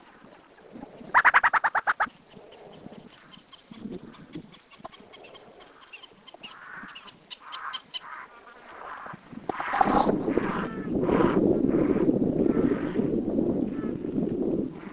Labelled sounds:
Burrowing Owl (Athene cunicularia)
- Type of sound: song
- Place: Los Llanos, Apure, Venezuela
- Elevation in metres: 90
- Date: 2006-03-01 00:00